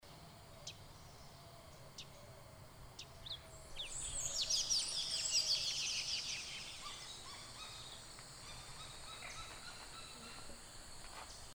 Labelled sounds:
Abert's Towhee (Melozone aberti)
- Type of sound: call, duet, interaction duet calls
- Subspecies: aberti
- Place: United States San Pedro River National Conservation Area (San Pedro House), Cochise County, Arizona, United States
- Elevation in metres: 1200
- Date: 2011-08-20 09:37